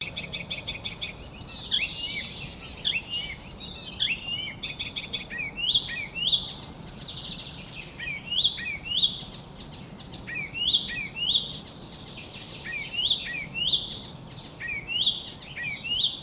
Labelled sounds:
Icterine Warbler (Hippolais icterina)
- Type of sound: song
- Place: Oder-Spree (near Spreenhagen), Brandenburg, Germany
- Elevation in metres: 30
- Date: 2017-06-29 06:36